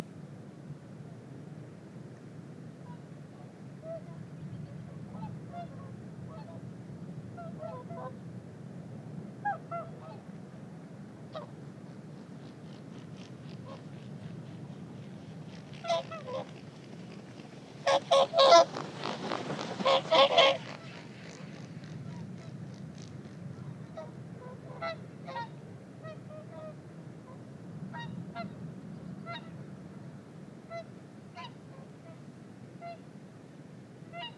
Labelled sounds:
Whooper Swan (Cygnus cygnus)
- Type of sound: flight call
- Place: Carne, Wexford, County Wexford, Ireland
- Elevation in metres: 0
- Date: 2022-11-22 07:30